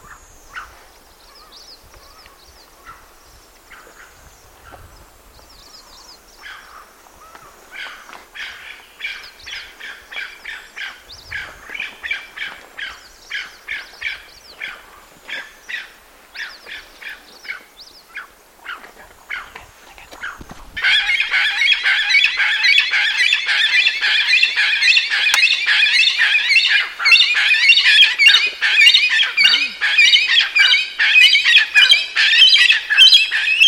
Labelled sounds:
Verreaux's Monal-Partridge (Tetraophasis obscurus)
- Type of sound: call, song
- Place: Mengbi Shan, Maerkang-Balangshan highway, Sichuan, China
- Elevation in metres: 4100
- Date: 2015-06-03 13:30